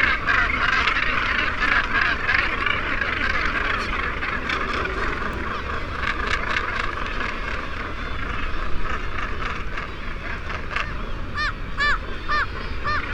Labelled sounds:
Northern Gannet (Morus bassanus)